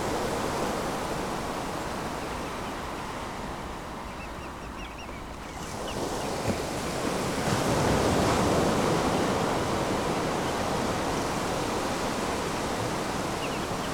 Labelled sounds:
Ruddy Turnstone (Arenaria interpres)
- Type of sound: call